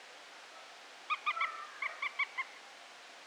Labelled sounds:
Common Moorhen (Gallinula chloropus)
- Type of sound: nocturnal flight call
- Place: Augan, Morbihan, Bretagne, France
- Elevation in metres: 90
- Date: 2020-04-04 23:30